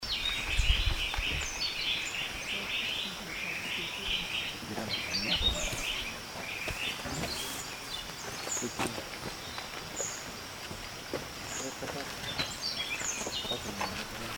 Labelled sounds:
Orange-billed Nightingale-Thrush (Catharus aurantiirostris)
- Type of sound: song
- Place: El Dorado Lodge, Santa Marta, Magdalena, Colombia
- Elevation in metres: 1900
- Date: 2013-06-13 06:00